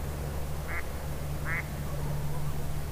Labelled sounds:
Mallard (Anas platyrhynchos)
- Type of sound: call
- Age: adult
- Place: Gmina Żytno (near Pukarzów), Powiat radomszczański, województwo łódzkie, Poland
- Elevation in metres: 220
- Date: 2019-12-16 16:00